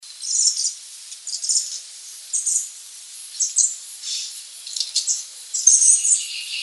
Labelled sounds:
Taita Thrush (Turdus helleri)
- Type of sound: begging call
- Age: juvenile
- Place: Taita Hills, Ngangao Forest, Kenya
- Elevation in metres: 1800
- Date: 2012-01-10